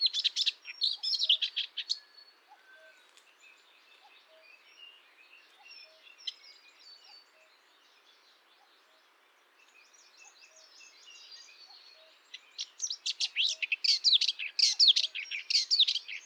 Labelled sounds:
Blunt-winged Warbler (Acrocephalus concinens)
- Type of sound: song